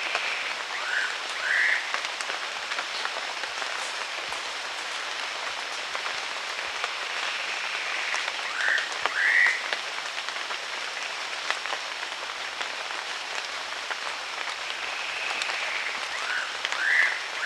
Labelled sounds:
Cryptic Treehunter (Cichlocolaptes mazarbarnetti)